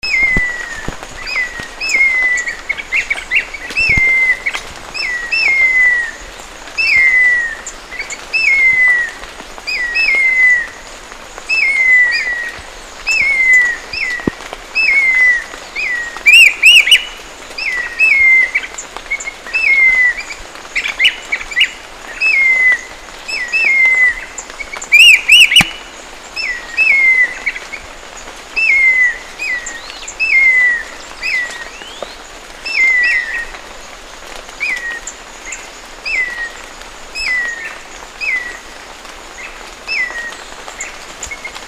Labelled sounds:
Rufous-tailed Attila (Attila phoenicurus)
- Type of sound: call, song
- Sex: female, male
- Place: São Luiz do Paraitinga, São Paulo, Brazil
- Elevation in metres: 1000
- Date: 2013-01-27 07:00